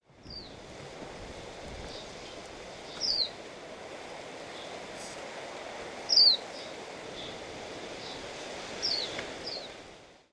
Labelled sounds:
Chestnut-flanked White-eye (Zosterops erythropleurus)
- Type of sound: call
- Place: Muraviovka Park, Russian Federation
- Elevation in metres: 120
- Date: 2016-05-20 07:12